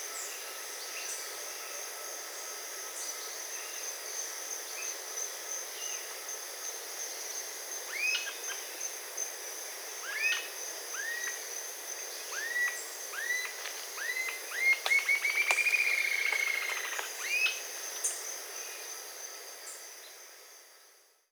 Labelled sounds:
Bluish-fronted Jacamar (Galbula cyanescens)
- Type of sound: duet